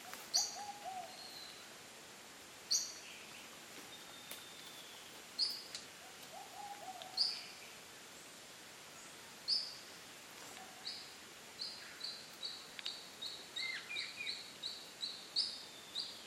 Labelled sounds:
Short-tailed Pygmy Tyrant (Myiornis ecaudatus)
- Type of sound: call
- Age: adult
- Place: Sinop, Cascalheiras - Mato Grosso, Brazil
- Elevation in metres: 340
- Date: 2023-02-18 10:23
- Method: in the hand